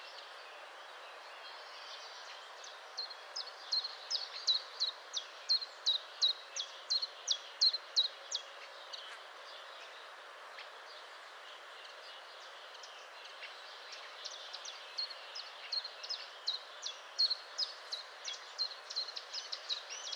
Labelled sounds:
Marsh Warbler (Acrocephalus palustris)
- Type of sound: song